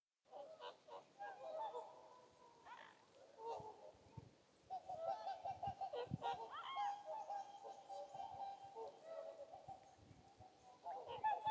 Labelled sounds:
Whooper Swan (Cygnus cygnus)
- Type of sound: call
- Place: Örstigsnäs badplats, Nyköping Municipality, Södermanlands län, Sweden
- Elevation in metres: 0
- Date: 2021-01-16 11:30